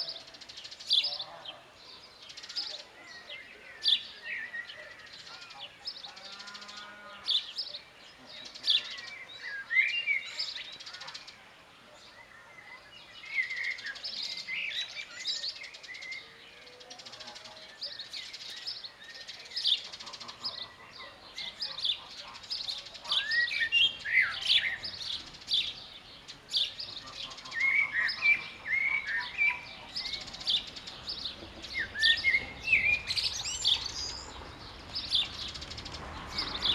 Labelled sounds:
House Sparrow (Passer domesticus)
- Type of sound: call